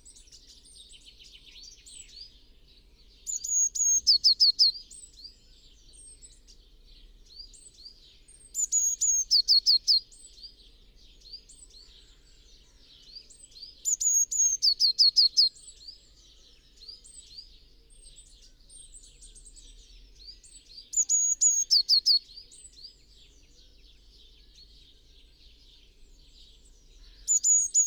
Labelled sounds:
Eurasian Blue Tit (Cyanistes caeruleus)